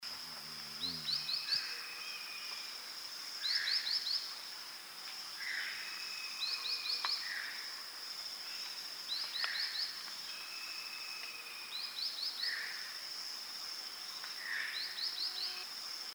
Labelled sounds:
White-lored Tyrannulet (Ornithion inerme)
- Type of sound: call
- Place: Rio Chandless, Parque Estadual Chandless, Manoel Urbano, Acre, Brazil
- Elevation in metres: 180
- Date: 2008-02-16 7:42
- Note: DCB 601-9d